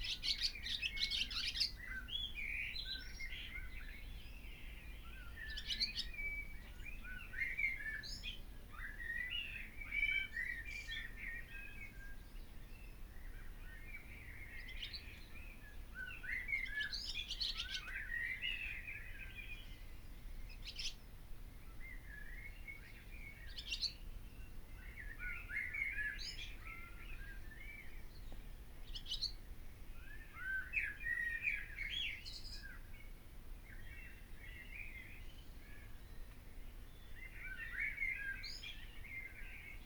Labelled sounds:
Barn Swallow (Hirundo rustica)
- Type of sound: song